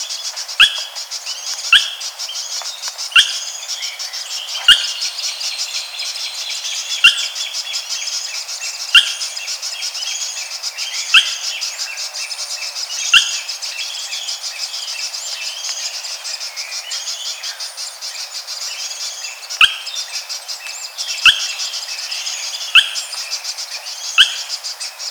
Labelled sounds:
African Goshawk (Accipiter tachiro)
- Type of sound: call
- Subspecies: pembaensis
- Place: Pemba North, Ngezi Forest edge, Tanzania
- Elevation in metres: 35
- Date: 2021-01-15 07:12